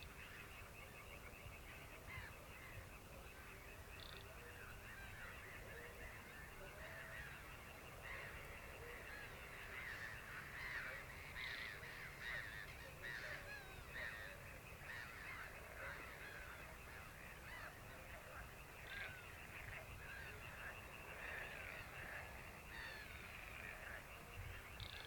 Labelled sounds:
Baillon's Crake (Zapornia pusilla)
- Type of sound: song